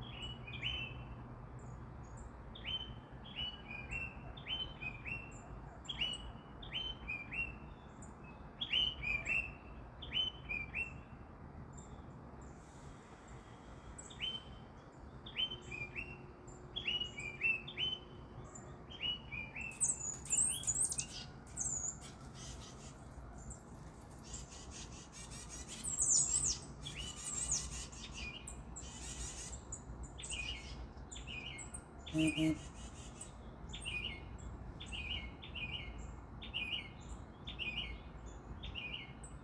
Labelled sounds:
Tufted Titmouse (Baeolophus bicolor)